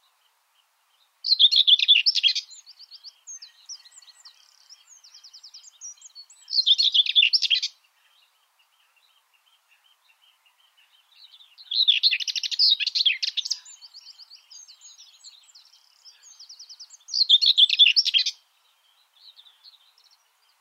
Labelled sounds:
Common Whitethroat (Curruca communis)
- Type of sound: song